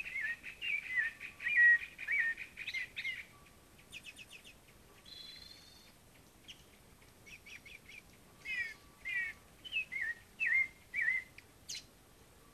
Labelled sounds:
Rufous-bellied Thrush (Turdus rufiventris)
- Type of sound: song
- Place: Caatinga da Serra Alta - Mata grande - Alagoas - Brasil, Brazil
- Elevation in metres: 700
- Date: 2012-07-29